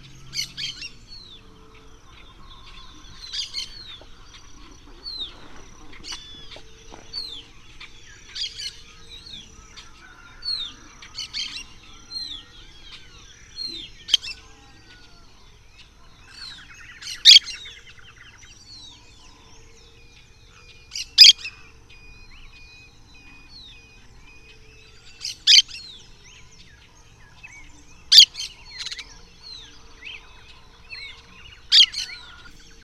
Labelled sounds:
Yellow-chevroned Parakeet (Brotogeris chiriri)
- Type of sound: call